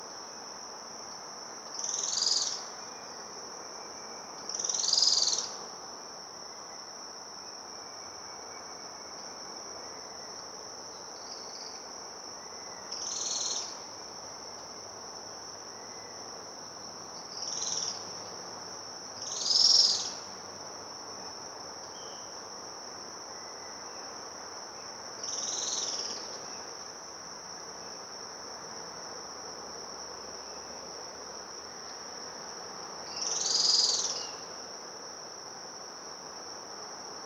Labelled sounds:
Olivaceous Woodcreeper (Sittasomus griseicapillus)
- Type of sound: song
- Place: Santuario Bosque de Niebla, Mexico
- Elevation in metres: 1400
- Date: 2017-04-15 13:30
- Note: Bosque de niebla. Dos aves observadas, una de ellas muy activa y vocalizando macho? Audio amplificado 20dB y filtro High pass